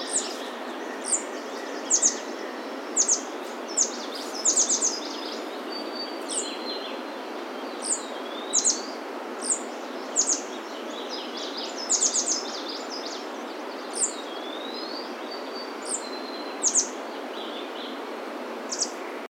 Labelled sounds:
Sichuan Leaf Warbler (Phylloscopus forresti)
- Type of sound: call